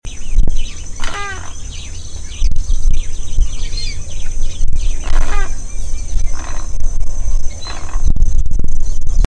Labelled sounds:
Great Egret (Ardea alba)
- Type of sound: call
- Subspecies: egretta
- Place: La Segua, Manabi, Ecuador
- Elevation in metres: 10
- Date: 2009-03-05 8:15